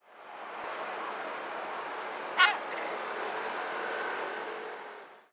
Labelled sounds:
Yellow-legged Gull (Larus michahellis)
- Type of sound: call, flight call
- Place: Genova, Città Metropolitana di Genova, Liguria, Italy
- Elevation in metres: 10
- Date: 2021-03-22 06:09
- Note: isolated call, probably from an adult perched on my roof